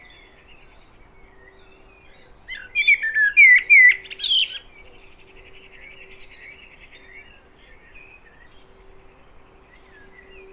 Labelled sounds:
Common Blackbird (Turdus merula)
- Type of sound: song
- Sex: male
- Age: adult
- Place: Arrondissement de Poitiers (near Poitiers), Vienne, Nouvelle-Aquitaine, France
- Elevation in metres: 110
- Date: 2023-06-10 22:00